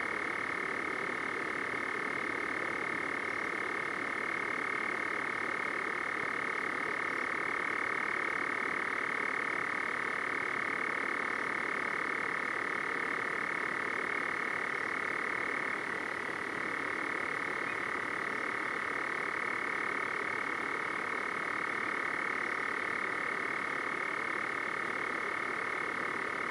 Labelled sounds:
Long-tailed Nightjar (Caprimulgus climacurus)
- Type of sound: song